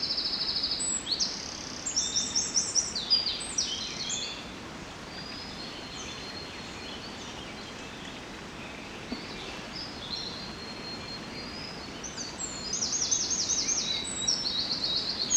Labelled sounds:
Eurasian Wren (Troglodytes troglodytes)
- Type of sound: song